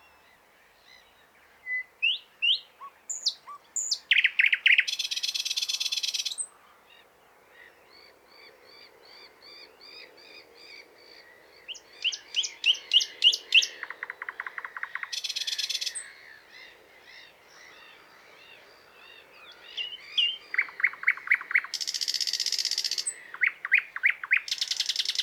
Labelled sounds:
Thrush Nightingale (Luscinia luscinia)
- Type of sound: song